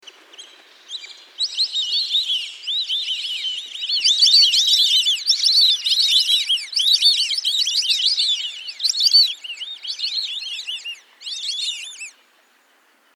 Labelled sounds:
White-faced Whistling Duck (Dendrocygna viduata)
- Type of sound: flight call
- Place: Bemenavika, Madagascar
- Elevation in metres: 1700
- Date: 2019-08-13